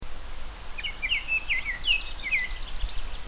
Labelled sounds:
Baltimore Oriole (Icterus galbula)
- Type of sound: song
- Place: 3 km south of Fishing Lake, SK, Canada
- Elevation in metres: 3
- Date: 2013-06-04 09:30